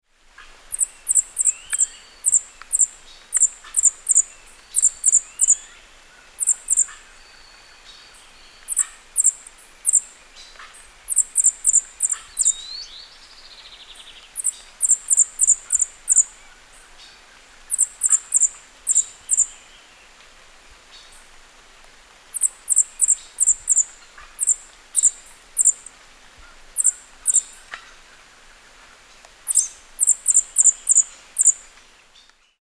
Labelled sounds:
Glittering-throated Emerald (Chionomesa fimbriata)
- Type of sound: song
- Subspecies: fimbriata
- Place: Awala-Yalimapo, French Guiana
- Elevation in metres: 4
- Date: 2008-05-11